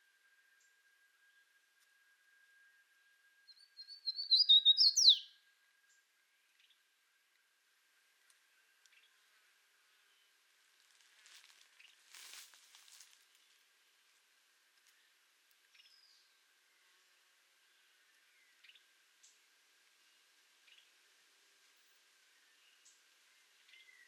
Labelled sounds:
Fan-tailed Warbler (Basileuterus lachrymosus)